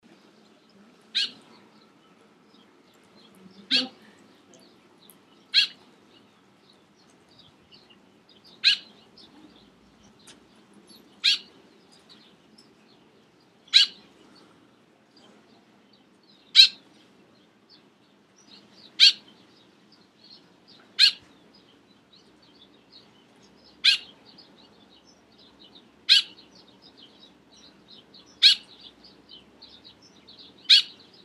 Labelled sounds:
Austral Thrush (Turdus falcklandii)
- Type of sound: call
- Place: San Miguel, Santiago, Chile., Chile
- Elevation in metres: 600
- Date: 2009-12-19 17:30